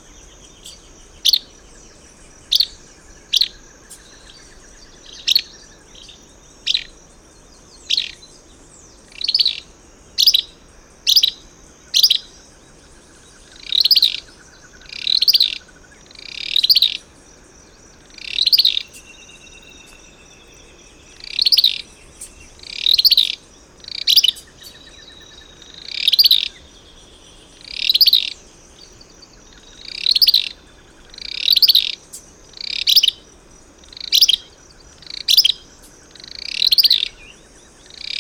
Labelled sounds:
Mouse-colored Tyrannulet (Phaeomyias murina)
- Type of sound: song